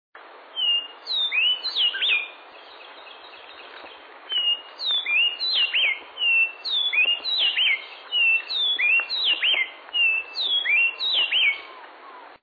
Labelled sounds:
Spot-breasted Wren (Pheugopedius maculipectus)
- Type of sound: song
- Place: Nueva Becal, Campeche, Mexico
- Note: description for 1 phrase, sometimes repeated